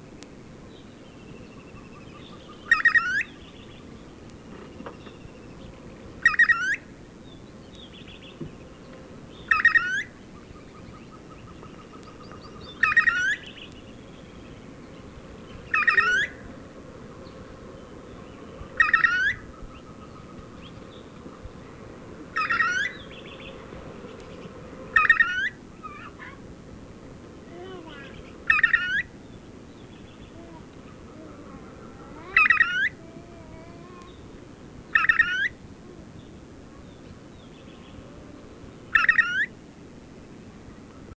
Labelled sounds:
Watkins's Antpitta (Grallaria watkinsi)
- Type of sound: call